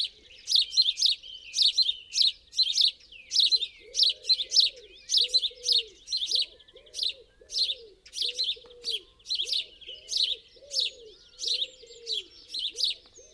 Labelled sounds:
House Sparrow (Passer domesticus)
- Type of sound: call